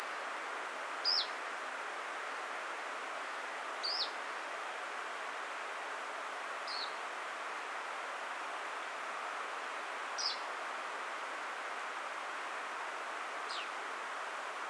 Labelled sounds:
Eurasian Skylark (Alauda arvensis)
- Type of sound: call, flight call, nocturnal flight call
- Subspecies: arvensis
- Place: Knott End-on-Sea, Fylde, Lancashire, England, United Kingdom
- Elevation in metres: 0
- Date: 2019-10-13 22:45